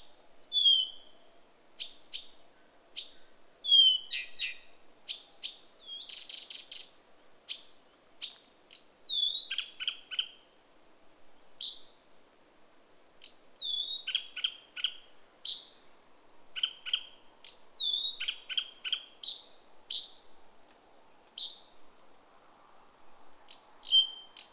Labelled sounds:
Blyth's Reed Warbler (Acrocephalus dumetorum)